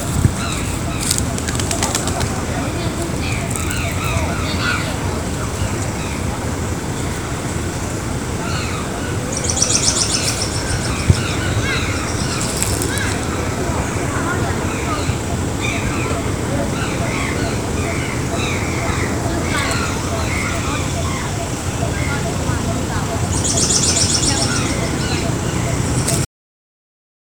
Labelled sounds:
Coppersmith Barbet (Psilopogon haemacephalus)
- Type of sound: drumming